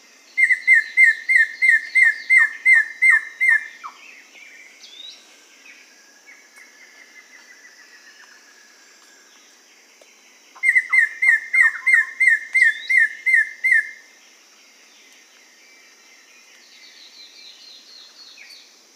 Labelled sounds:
Goeldi's Antbird (Percnostola goeldii)
- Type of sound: song